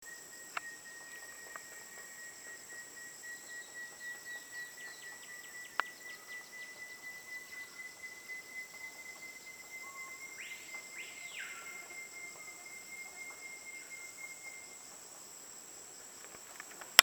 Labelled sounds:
Southern Nightingale-Wren (Microcerculus marginatus)
- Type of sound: song
- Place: Rio Branco, State of Acre, Brazil
- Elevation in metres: 200
- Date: 2015-07-23 10:04
- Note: Recorded in the "Ramal do Noca" a vicinal of Transacreana road, east of Acre, Brazil